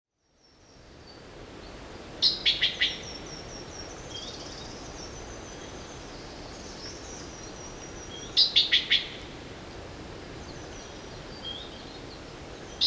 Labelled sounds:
Yellow-billed Blue Magpie (Urocissa flavirostris)
- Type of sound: call
- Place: near Mangengoth, Helambu region, Nepal
- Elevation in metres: 3300
- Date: 2023-03-08 08:00